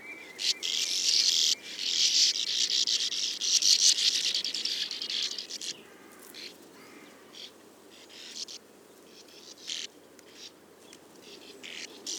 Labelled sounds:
Sand Martin (Riparia riparia)
- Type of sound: call